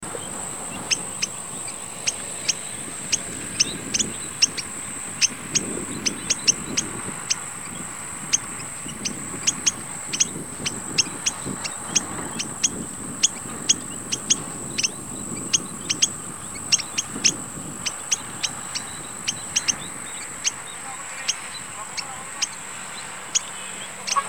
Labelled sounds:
Crimson Finch (Neochmia phaeton)
- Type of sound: call
- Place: Wayau, Indonesia
- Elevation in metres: 2
- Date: 2019-08-29 15:03